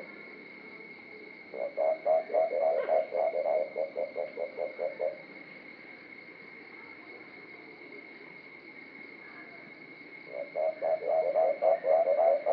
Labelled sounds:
Alor Boobook (Ninox plesseni)
- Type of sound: song